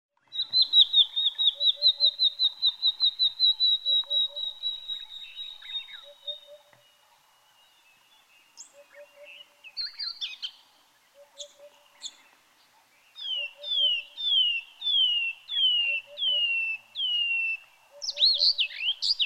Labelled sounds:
Kalahari Scrub Robin (Cercotrichas paena)
- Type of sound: song
- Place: Namibgrens guest farm, Namibia
- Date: 2016-11-06 6:00